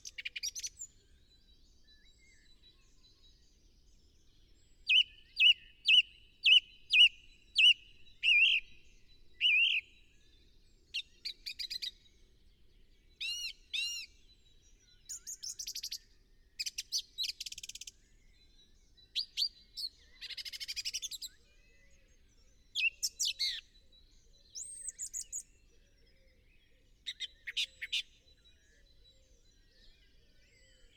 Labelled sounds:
Song Thrush (Turdus philomelos)
- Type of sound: song